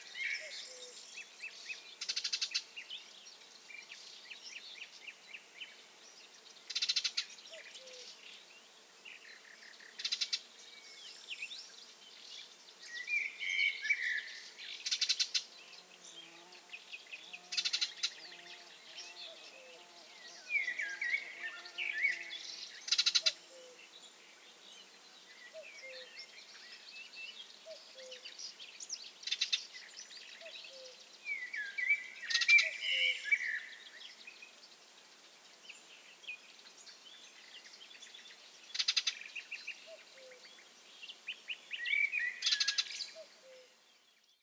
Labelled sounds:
Melodious Warbler (Hippolais polyglotta)